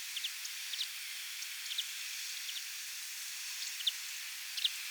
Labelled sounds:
European Greenfinch (Chloris chloris)
- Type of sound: call
- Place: Gedser Odde, Gedser Point, most southern point of Scandinavia, Denmark
- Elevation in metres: 8
- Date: 2019-03-02 08:20